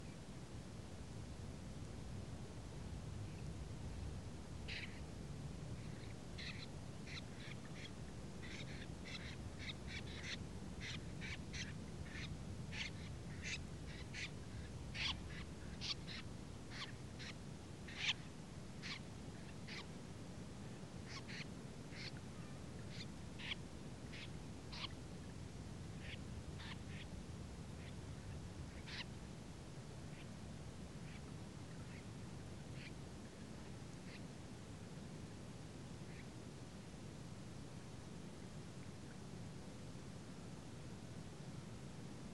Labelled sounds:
Common Snipe (Gallinago gallinago)
- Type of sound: nocturnal flight call
- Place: Ballyvoge, Cork, County Cork, Ireland
- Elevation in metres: 50
- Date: 2022-02-07 06:32